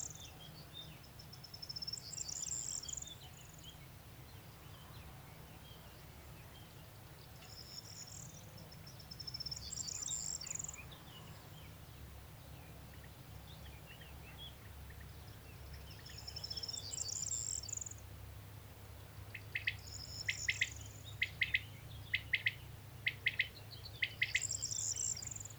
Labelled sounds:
Common Quail (Coturnix coturnix)
- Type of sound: song